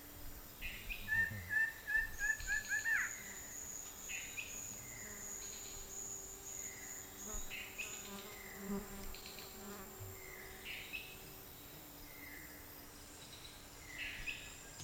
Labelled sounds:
Mouse-colored Antshrike (Thamnophilus murinus)